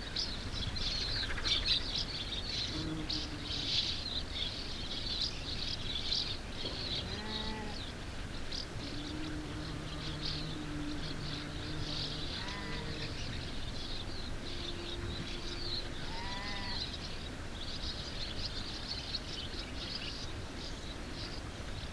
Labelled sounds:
Sand Martin (Riparia riparia)